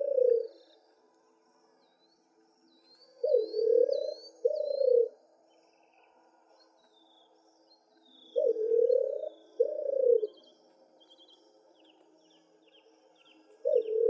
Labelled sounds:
White-crowned Pigeon (Patagioenas leucocephala)
- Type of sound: song